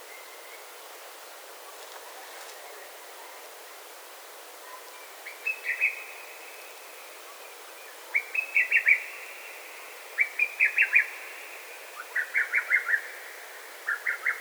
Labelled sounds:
Lesser Cuckoo (Cuculus poliocephalus)
- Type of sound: song